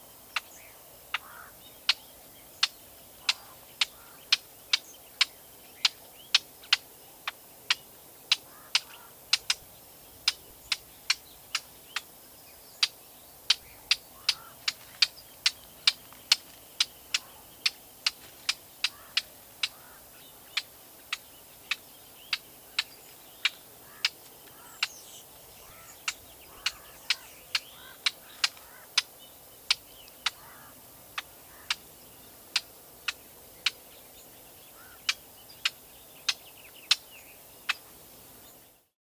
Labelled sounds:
Hooded Oriole (Icterus cucullatus)
- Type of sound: call